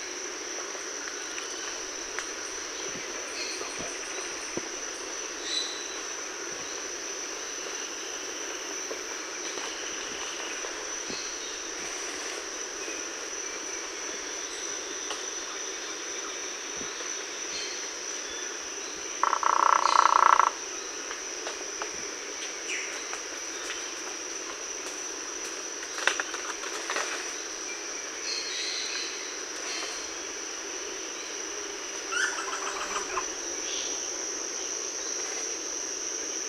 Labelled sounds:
Rufous-headed Woodpecker (Celeus spectabilis)
- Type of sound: drumming